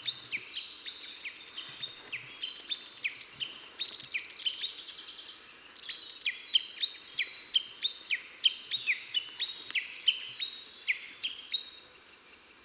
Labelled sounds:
Ashy Minivet (Pericrocotus divaricatus)
- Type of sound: call